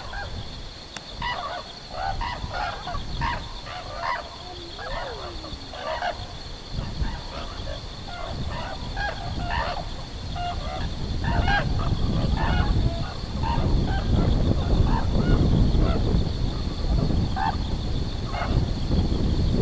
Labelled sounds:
Brolga (Antigone rubicunda)